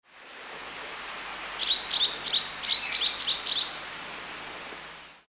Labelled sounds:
Southern Rough-winged Swallow (Stelgidopteryx ruficollis)
- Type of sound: song
- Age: adult
- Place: Pereira, Risaralda, Colombia
- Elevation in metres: 2000
- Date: 2023-07-30 09:00